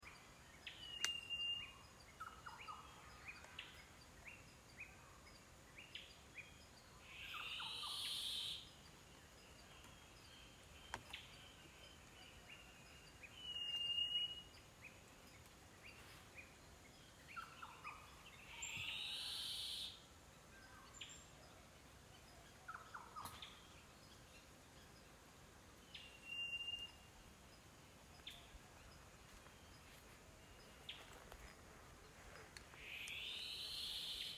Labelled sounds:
Northern Scrub Robin (Drymodes superciliaris)
- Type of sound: song
- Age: adult
- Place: Lockhart River, Cook Shire, Queensland, Australia
- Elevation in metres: 40
- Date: 2022-09-26 07:00
- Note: POssibly two different birds calling from the rainforest garden at Greenhoose